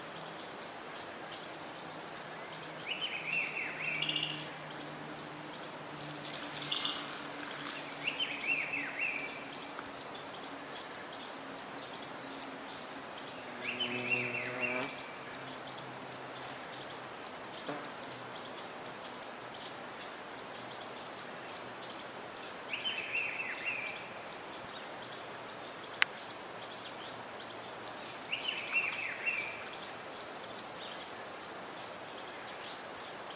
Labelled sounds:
Rufous-browed Peppershrike (Cyclarhis gujanensis)
- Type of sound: song
- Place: Savegre Mountain Lodge, Savegre Valley, San José, Costa Rica
- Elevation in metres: 2500
- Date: 2018-02-27 07:30
- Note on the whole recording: umknown ID at 3 sec